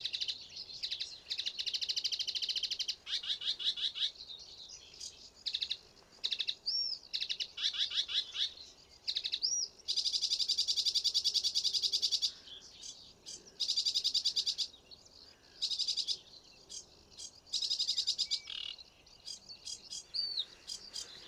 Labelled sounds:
Sedge Warbler (Acrocephalus schoenobaenus)
- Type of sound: imitation, song
- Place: Observatoire de la Réserve Naturelle de l'Estuaire de la Seine (near Gonfreville-l'Orcher), Seine-Maritime, Normandie, France
- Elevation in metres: 10
- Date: 2022-04-26 09:09